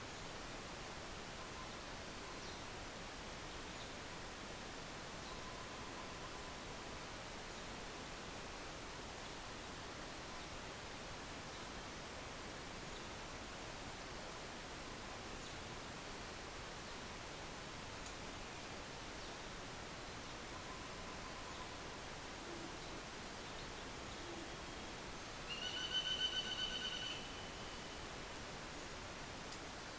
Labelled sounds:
Rufous Woodpecker (Micropternus brachyurus)
- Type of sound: alarm call
- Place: Wangdue Phodrang, Bhutan
- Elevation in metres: 1300
- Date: 2017-04-04 21:30
- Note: This recording came from a Static-Sensor placed at a site near Ada Lake, Lomtshokha, Tsirang, Bhutan (precise co-ords currently unavailable) Not Filtered Time of day may be GMT Rufous Woodpecker?